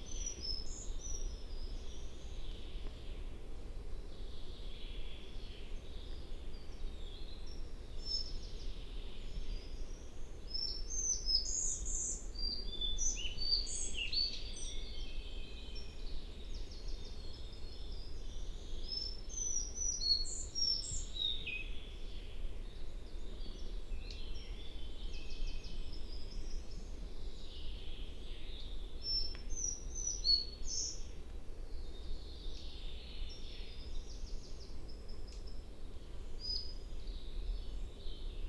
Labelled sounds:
Collared Flycatcher (Ficedula albicollis)